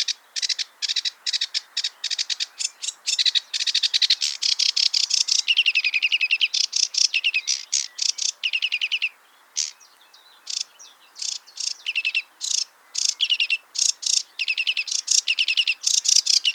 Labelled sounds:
Sedge Warbler (Acrocephalus schoenobaenus)
- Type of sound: song